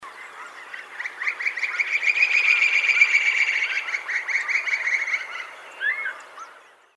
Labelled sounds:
Campo Flicker (Colaptes campestris)
- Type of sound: call
- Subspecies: campestroides
- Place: Barra do Quaraí, Brazil
- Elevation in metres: 50
- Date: 2004-08-28 08:24